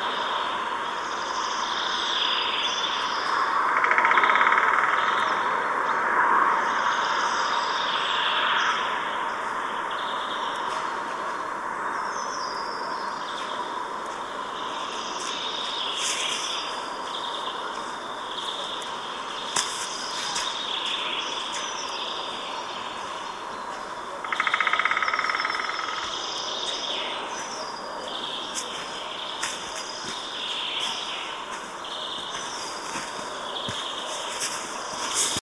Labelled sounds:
White-backed Woodpecker (Dendrocopos leucotos)
- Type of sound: drumming